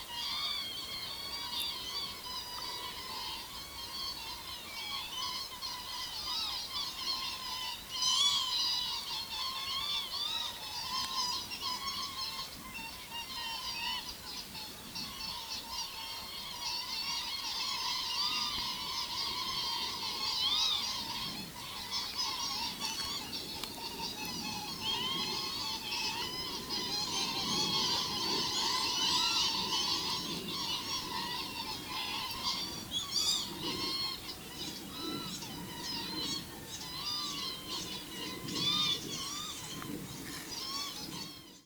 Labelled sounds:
Northern Lapwing (Vanellus vanellus)
- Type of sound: call